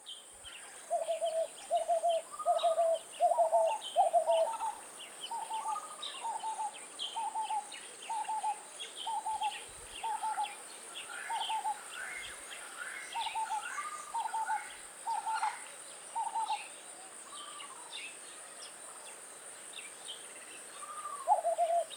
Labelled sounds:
Vinaceous Dove (Streptopelia vinacea)
- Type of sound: song
- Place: Lagune de Somone (Dalaal Diam), Senegal
- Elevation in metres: 0
- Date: 2017-10-09 09:30